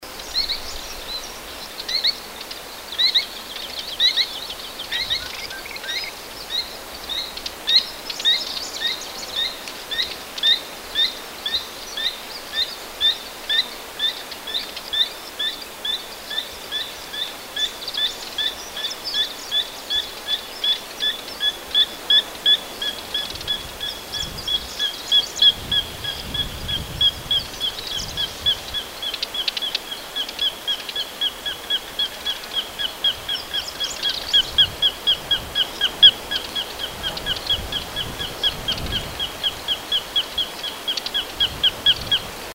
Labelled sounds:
Madagascar Flufftail (Sarothrura insularis)
- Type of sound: song
- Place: Ranomafana National Park, Fianarantsoa, Madagascar
- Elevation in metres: 1100
- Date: 2013-11-07 16:30